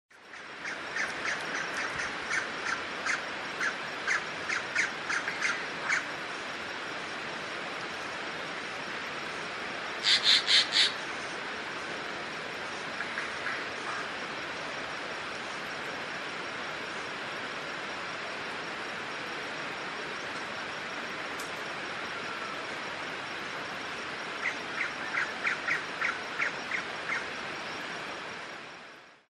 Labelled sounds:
Russet-backed Oropendola (Psarocolius angustifrons)
- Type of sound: call
- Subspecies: alfredi
- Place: Cascada Velo de Novia, Zamora, Zamora Chinchipe, Ecuador
- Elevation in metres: 1500
- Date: 2011-11-15 08:30